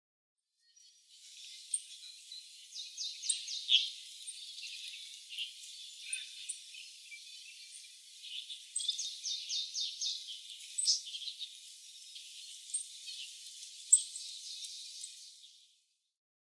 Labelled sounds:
Tristram's Bunting (Emberiza tristrami)
- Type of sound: call
- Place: Shanghai Botanical Garden, China
- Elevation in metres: 10
- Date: 2021-04-18 14:00